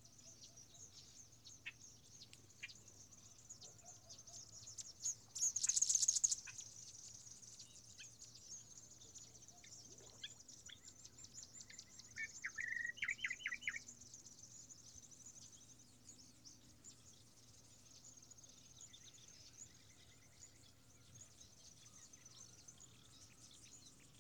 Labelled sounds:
Lesser Swamp Warbler (Acrocephalus gracilirostris)
- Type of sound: song